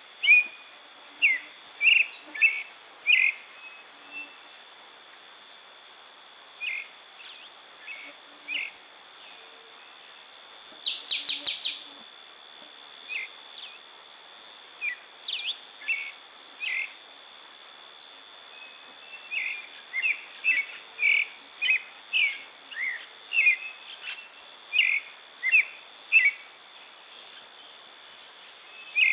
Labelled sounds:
Creamy-bellied Thrush (Turdus amaurochalinus)
- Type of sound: song